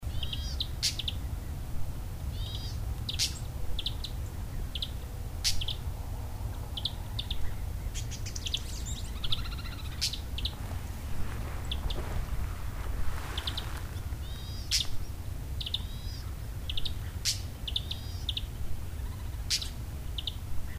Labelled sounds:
White-banded Mockingbird (Mimus triurus)
- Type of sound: song
- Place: Aeropuerto de la ciudad de Catamarca, Catamarca, Argentina
- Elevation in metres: 200
- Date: 2012-04-25